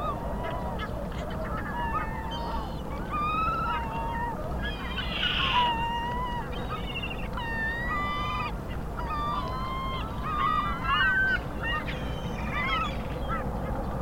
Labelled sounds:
Glaucous-winged Gull (Larus glaucescens)
- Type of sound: call